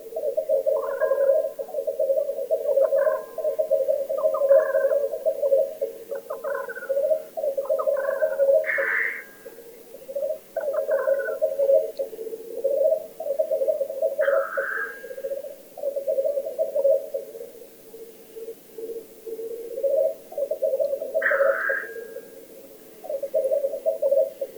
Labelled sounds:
Black Grouse (Lyrurus tetrix)